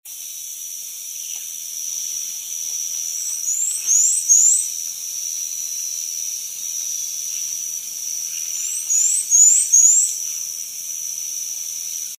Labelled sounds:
Fawn-breasted Tanager (Pipraeidea melanonota)
- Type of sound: song
- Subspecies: melanonota
- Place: Reserva Provincial Caá Yarí, San Pedro, Misiones, Argentina
- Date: 2007-04-09